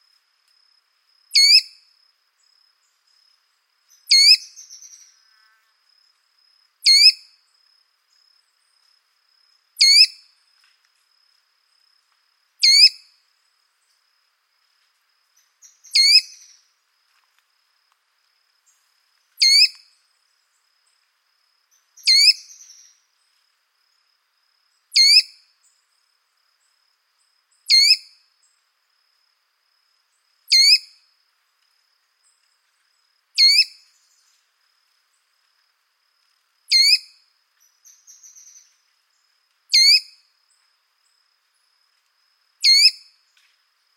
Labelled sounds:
Santa Marta Antpitta (Grallaria bangsi)
- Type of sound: call
- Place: Cebolletas, Sierra Nevada de Santa Marta, Ciénaga, Magdalena, Colombia
- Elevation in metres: 1800
- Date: 2016-12-16 10:30